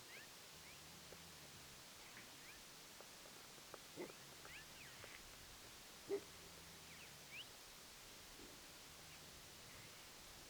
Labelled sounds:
Mongolian Finch (Bucanetes mongolicus)
- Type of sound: flight call, nocturnal flight call, at dawn
- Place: Chandmani, Khovd, Mongolia
- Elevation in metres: 3200
- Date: 2022-08-27 07:00